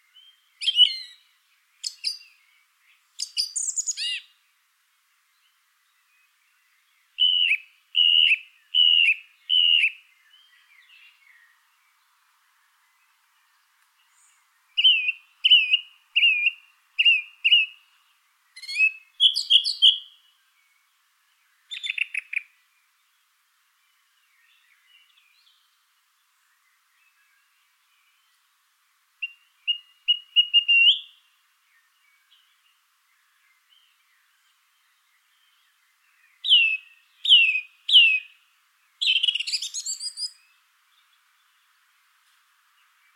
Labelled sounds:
Song Thrush (Turdus philomelos)
- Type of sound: song